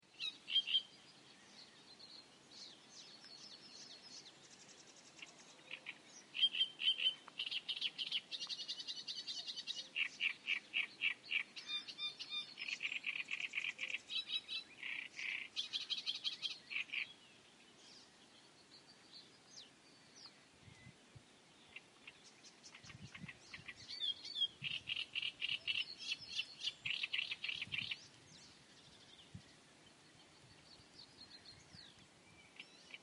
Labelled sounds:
Great Reed Warbler (Acrocephalus arundinaceus)
- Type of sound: song
- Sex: male
- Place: Stockholm Västerås Airport, Västerås Municipality, Västmanlands län, Sweden
- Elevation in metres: 10
- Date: 2019-06-04 19:45